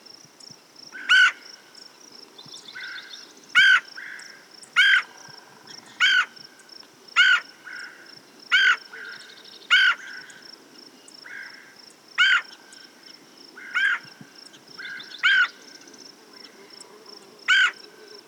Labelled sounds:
Red-headed Woodpecker (Melanerpes erythrocephalus)
- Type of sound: call, drumming
- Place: Four Mile Draw Rd, Custer State Park, South Dakota, United States
- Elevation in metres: 1400
- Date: 2015-06-25 11:00
- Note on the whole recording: A bird drumming and calling from a branch of dead ponderosa pine on a grassy hill next to a gravel road. Drumming occurs at 0:50 and 1:25. This area appears to have suffered a fire in recent years since all the trees in this area were dead trunks. As a result, this area held a large number of woodpeckers, including hairy, lewis's, red-headed, and northern flicker